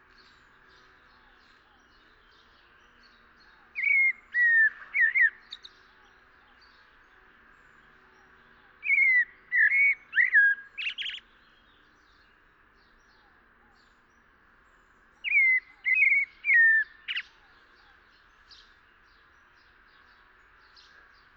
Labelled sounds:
Rufous-backed Thrush (Turdus rufopalliatus)
- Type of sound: song